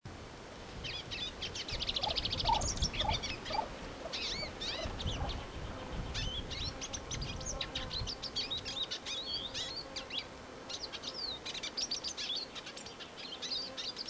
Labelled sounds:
Yellow-faced Siskin (Spinus yarrellii)
- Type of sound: song
- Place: Sento Se, state of Bahia, Brazil
- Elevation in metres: 800
- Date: 2009-08-21 08:40